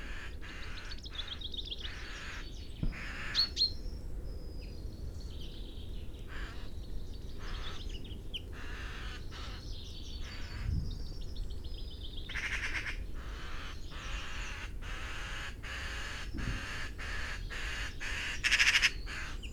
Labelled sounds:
Eurasian Magpie (Pica pica)